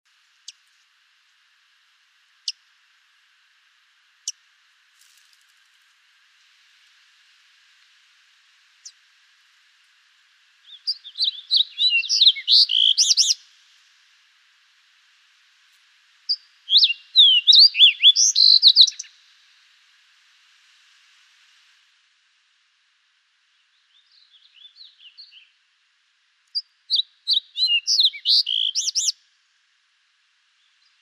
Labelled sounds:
Slate-colored Fox Sparrow (Passerella schistacea)
- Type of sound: call, imitation, song, mimicry/imitation
- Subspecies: canescens
- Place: Kingston Canyon, Toiyabe Range, Nevada, United States
- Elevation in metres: 2100
- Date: 2018-06-05 17:19